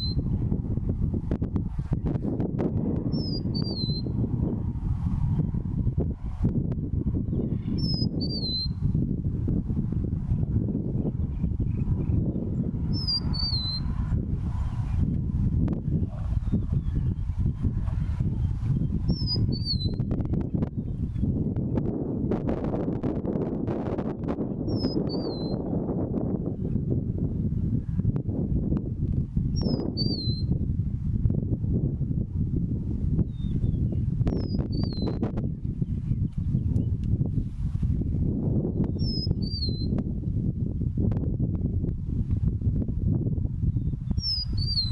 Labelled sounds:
Rufous-naped Lark (Mirafra africana)
- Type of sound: call